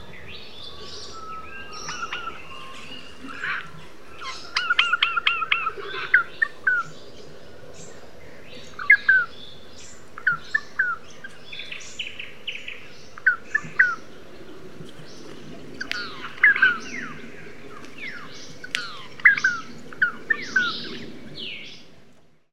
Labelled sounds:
Regent Honeyeater (Anthochaera phrygia)
- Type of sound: call, song, bill clicking, mewing calls
- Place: Strathbogie TSR, Wellingrove, New South Wales, Australia
- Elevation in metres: 850
- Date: 2017-08-22 08:00